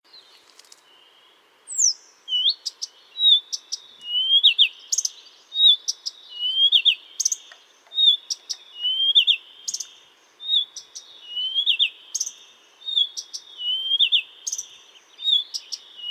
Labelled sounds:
Blyth's Reed Warbler (Acrocephalus dumetorum)
- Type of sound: song
- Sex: male
- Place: Lierne, Trøndelag, Norway
- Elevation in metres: 360
- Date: 2020-06-16 22:15